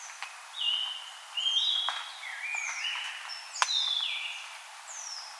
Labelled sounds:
Spot-throat (Modulatrix stictigula)
- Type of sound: song
- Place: Dibililo camp, Mafwemiro forest, Mpwapwa, Dodoma Region, Tanzania
- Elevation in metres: 1972
- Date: 2019-06-23 06:34